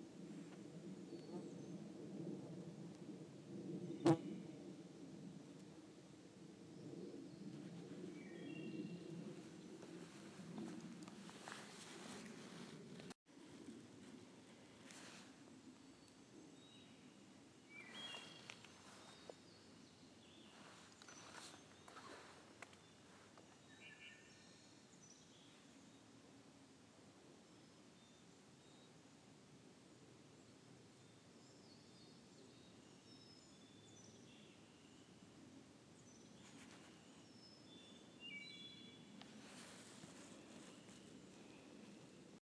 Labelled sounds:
Wood Thrush (Hylocichla mustelina)
- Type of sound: song